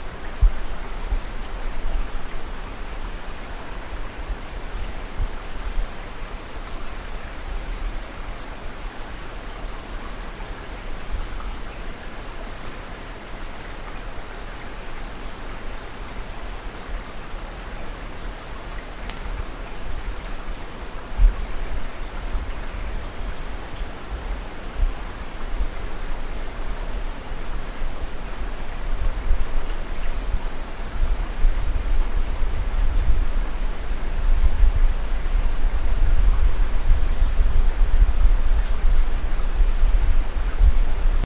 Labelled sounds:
Green-and-black Fruiteater (Pipreola riefferii)
- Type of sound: song